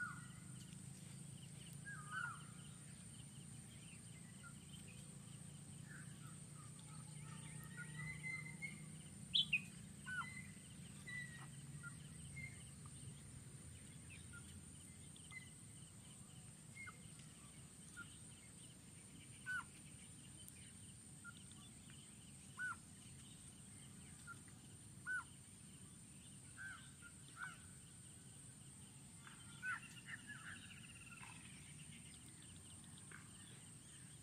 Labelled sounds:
Blue-faced Malkoha (Phaenicophaeus viridirostris)
- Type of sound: call